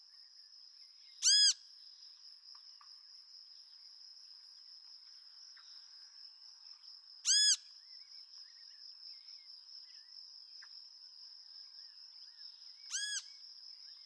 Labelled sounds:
Great Kiskadee (Pitangus sulphuratus)
- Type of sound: call
- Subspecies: derbianus
- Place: Oaxaca, San Augustin Etla, terreno de Golf, Mexico
- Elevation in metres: 1700
- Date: 2020-06-06 19:30